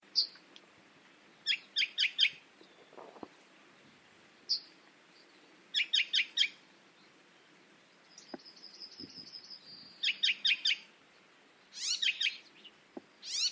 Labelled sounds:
Icterine Warbler (Hippolais icterina)
- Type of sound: song
- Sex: male
- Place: Wiśniewo, Mława County, Masovian Voivodeship, Poland
- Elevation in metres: 110
- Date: 2013-06-06 08:30
- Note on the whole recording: Same bird XC137628